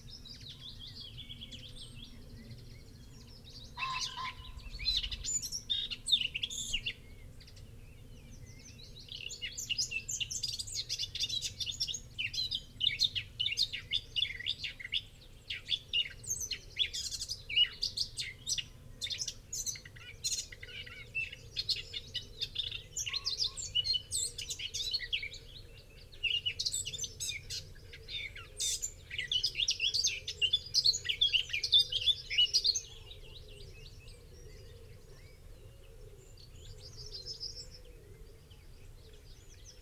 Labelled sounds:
Eurasian Blackcap (Sylvia atricapilla)
- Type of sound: song